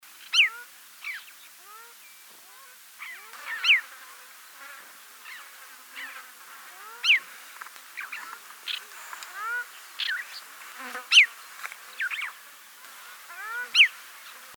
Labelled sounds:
Marsh Sandpiper (Tringa stagnatilis)
- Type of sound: call, flight call
- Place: Elsen Tasarkhai wetland, Tariat, Arkhangai, Mongolia
- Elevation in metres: 2100
- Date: 2018-06-17 17:11
- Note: perched and in flight